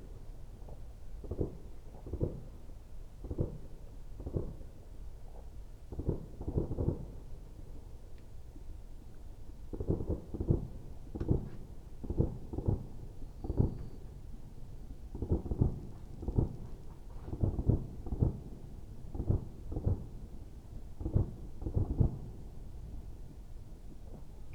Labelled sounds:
Tawny Owl (Strix aluco)
- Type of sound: call